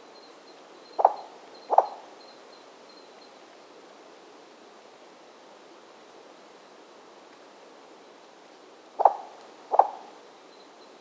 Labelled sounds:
Cinnabar Boobook (Ninox ios)
- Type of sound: song